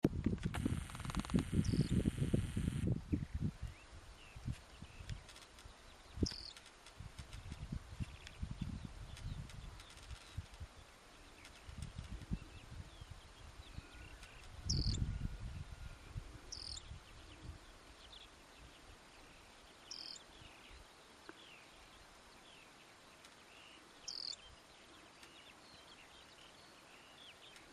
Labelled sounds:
Corn Bunting (Emberiza calandra)
- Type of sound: call, song
- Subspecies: calandra
- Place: Toky, Pidvolochys'kyi district, Ternopil's'ka oblast, Ukraine
- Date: 2017-04-17 10:59